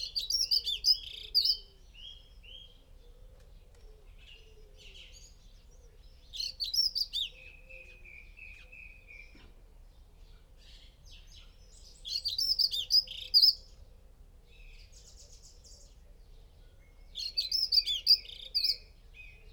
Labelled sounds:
Dunnock (Prunella modularis)
- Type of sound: song